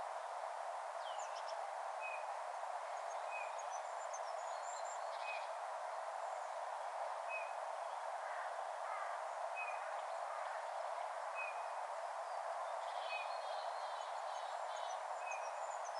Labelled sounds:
Eurasian Bullfinch (Pyrrhula pyrrhula)